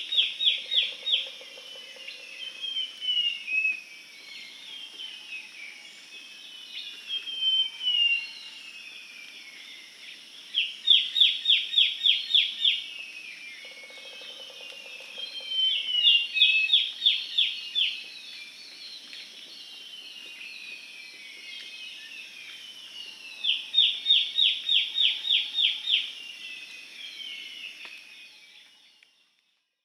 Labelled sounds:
Moustached Babbler (Malacopteron magnirostre)